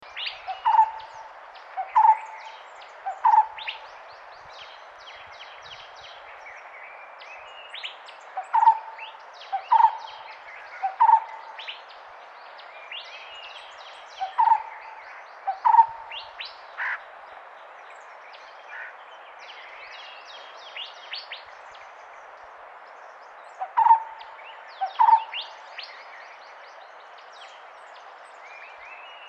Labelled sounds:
Brown-headed Barbet (Psilopogon zeylanicus)
- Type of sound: song
- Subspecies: zeylanicus
- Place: Chinnar Wildlife Sanctuary area, Idukki, Kerala, India
- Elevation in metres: 750
- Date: 2016-02-06 11:13